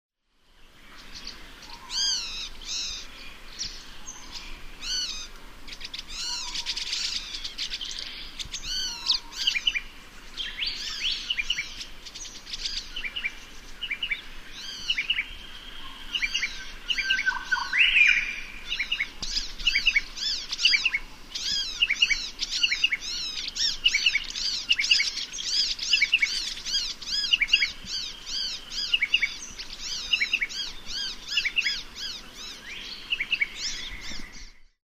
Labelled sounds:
Tree Martin (Petrochelidon nigricans)
- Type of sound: call
- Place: Hattah-Kulkyne National Park, Australia
- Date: 2023-10-20 11:00
- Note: Calls and presumably begging calls of juveniles